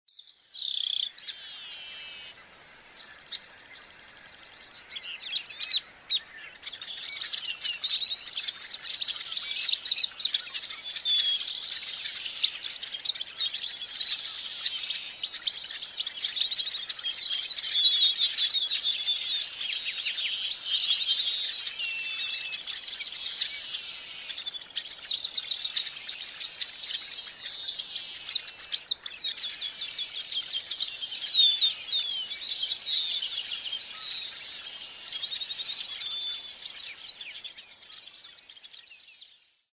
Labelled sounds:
Chestnut-capped Blackbird (Chrysomus ruficapillus)
- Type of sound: song
- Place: Ceibas, Entre Rios, Argentina
- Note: Flock calls